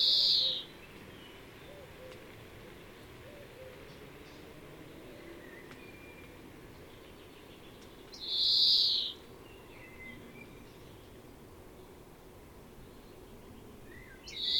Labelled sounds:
European Greenfinch (Chloris chloris)